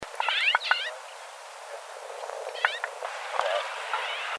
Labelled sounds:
Sykes's Lark (Galerida deva)
- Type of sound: flight call
- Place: west of Bhuj, Kutch, Gujarat (approx location), India
- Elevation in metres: 170
- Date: 2014-01-21 11:12
- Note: Two brief cuts joined together